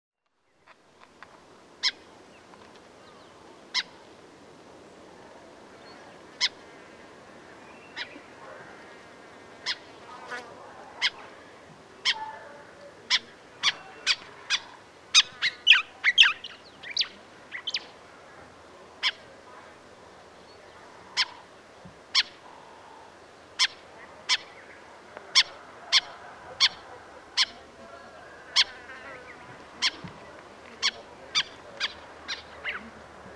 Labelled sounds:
White-browed Sparrow-Weaver (Plocepasser mahali)